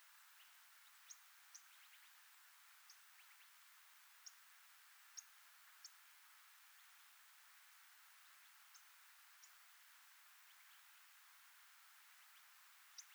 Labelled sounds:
Curve-billed Thrasher (Toxostoma curvirostre)